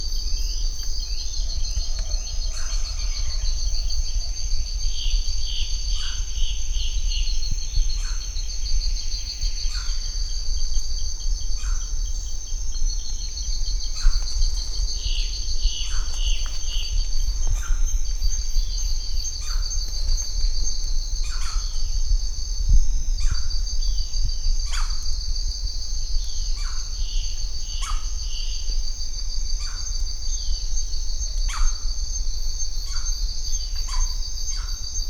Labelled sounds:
Stresemann's Bristlefront (Merulaxis stresemanni)
- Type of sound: call
- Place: Macarani, Bahia, Brazil
- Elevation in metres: 320
- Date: 2016-09-24 17:30